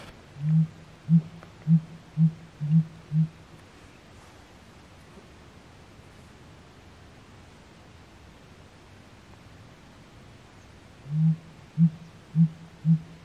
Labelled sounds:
Sooty Grouse (Dendragapus fuliginosus)
- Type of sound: song
- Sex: male
- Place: Elfin Lake, British Columbia, Canada
- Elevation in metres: 1100
- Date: 2019-06-02 11:00
- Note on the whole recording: Male with bright yellow air sac. Recorded by Canon EOSM 100 camera